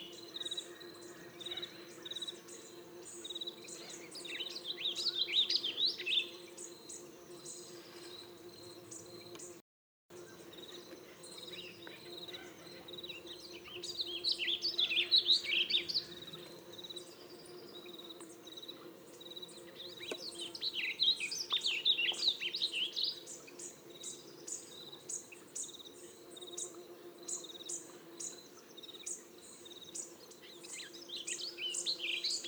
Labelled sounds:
Warbling Vireo (Vireo gilvus)
- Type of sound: song